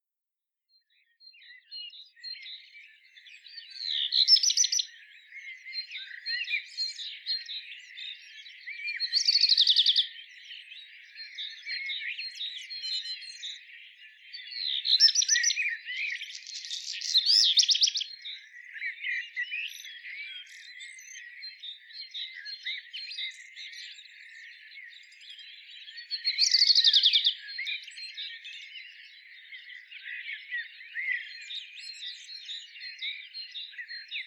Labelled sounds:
Black Redstart (Phoenicurus ochruros)
- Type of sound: song
- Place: Neuve-Église, Bas-Rhin, Alsace, France
- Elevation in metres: 320
- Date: 2015-04-08 06:26